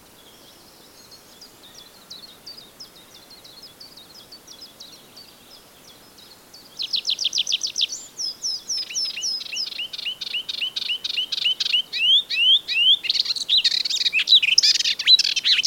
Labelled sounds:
Melodious Warbler (Hippolais polyglotta)
- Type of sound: song